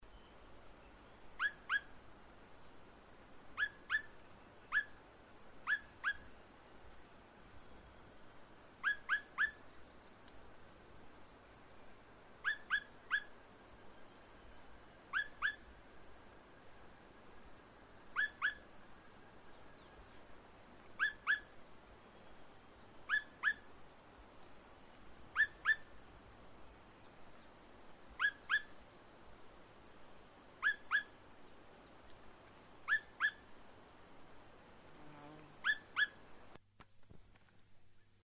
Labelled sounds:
Blackish Tapaculo (Scytalopus latrans)
- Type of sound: call
- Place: Reserva Tapichalaca, Valladolid, Zamora-Chinchipe, Ecuador
- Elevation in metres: 2450
- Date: 2005-12-19 09:00